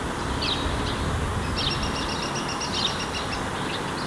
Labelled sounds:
Lesser Spotted Woodpecker (Dryobates minor)
- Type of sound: song
- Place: Parque Urbano de S. Lourenço, São Vicente (near Abrantes), Abrantes, Santarém, Portugal
- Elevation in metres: 120
- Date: 2016-02-07 10:00